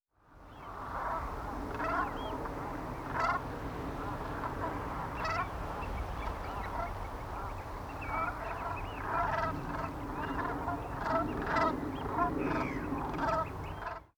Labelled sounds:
Brant Goose (Branta bernicla)
- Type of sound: call
- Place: Jenkinstown, Louth, County Louth, Ireland
- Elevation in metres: 0
- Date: 2022-11-07 14:00